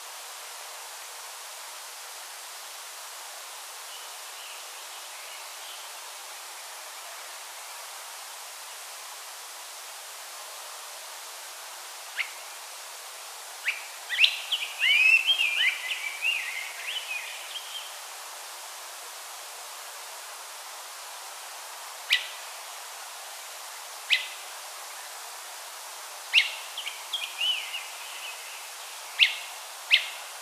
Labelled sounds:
Great Crested Flycatcher (Myiarchus crinitus)
- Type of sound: song